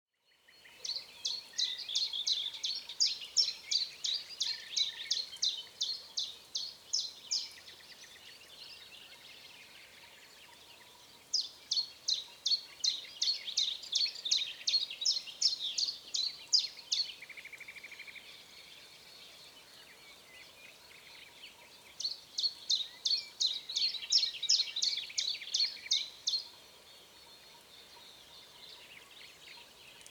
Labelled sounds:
Common Chiffchaff (Phylloscopus collybita)
- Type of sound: song
- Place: Darkesh, Maneh Va Samalqan, North Khorasan Province, Iran
- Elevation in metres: 1400
- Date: 2022-04-30 07:45